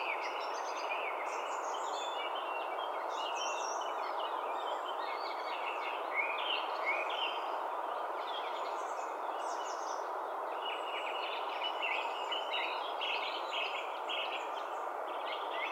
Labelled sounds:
Song Thrush (Turdus philomelos)
- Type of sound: song